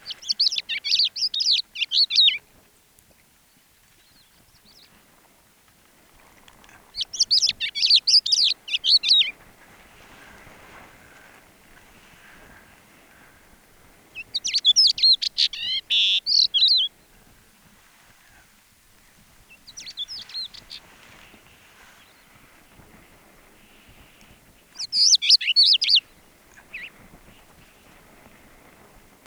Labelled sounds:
Thekla's Lark (Galerida theklae)
- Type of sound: song